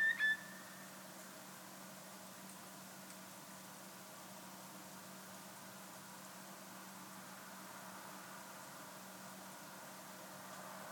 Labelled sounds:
Eurasian Curlew (Numenius arquata)
- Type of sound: nocturnal flight call